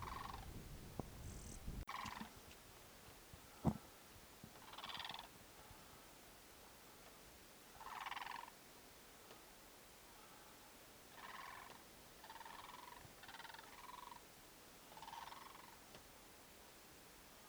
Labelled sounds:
Blue Crane (Grus paradisea)
- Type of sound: call